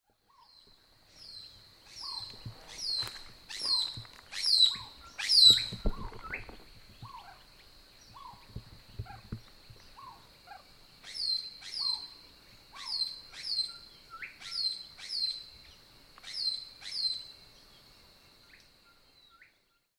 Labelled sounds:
Red-cheeked Parrot (Geoffroyus geoffroyi)
- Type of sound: flight call
- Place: Near main National Park gate, Kelimutu, Indonesia
- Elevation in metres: 1300
- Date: 2017-07-20 07:00
- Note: Bird calling and seen as flying through the campsite by Kelimutu NP main gate